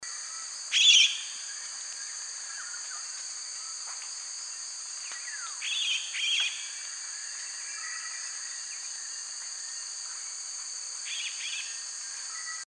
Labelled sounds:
Bar-bellied Cuckooshrike (Coracina striata)
- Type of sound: call, flight call
- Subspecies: simalurensis
- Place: Teupah Selatan, Kabupaten Simeulue, Aceh, Indonesia
- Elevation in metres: 60
- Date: 2019-08-31 07:07